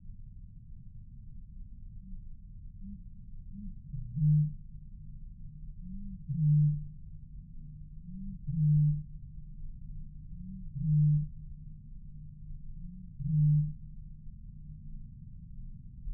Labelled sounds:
Eurasian Bittern (Botaurus stellaris)
- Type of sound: song
- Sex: male
- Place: Arrondissement de Tournai-Mouscron (near Comines-Warneton), Hainaut, Wallonia, Belgium
- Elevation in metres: 10
- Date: 2024-04-14 06:30
- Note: AUDACITY : extrait d'un long rush, modifié. Filtre passe bas et Réduction du bruit. Ce mâle chantait quasi toutes les minutes, le plus souvent avec 3 "pomp" avant le premier "boom" et un "pomp" avant chacun des suivants. Le plus souvent avec 5 "boom" mais à quelques reprises avec 4 ou 6 voir 7 "boom". Ici on percoit les 3 "pomp" avant le 1er "boom" et le "pomp" avant chaque "boom" suivant. Je percevais parfois l'autre chanteur, situé lui à +/- 700 m au NE